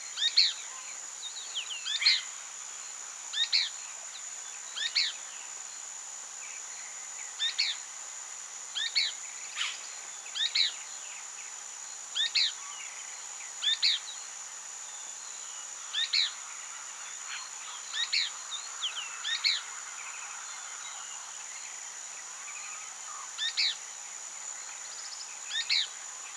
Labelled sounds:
Pale-breasted Spinetail (Synallaxis albescens)
- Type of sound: song